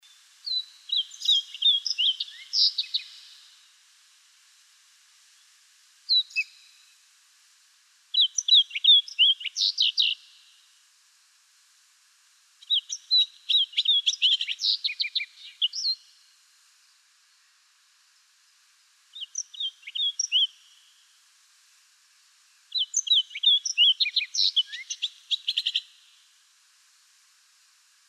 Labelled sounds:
Orchard Oriole (Icterus spurius)
- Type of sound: call, song
- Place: Presa Chiculi, Rio Yaqui, Sonora, Mexico
- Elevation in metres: 40
- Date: 2018-05-09 07:29
- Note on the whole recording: heavily filtered for rushing water; song of one-year-old male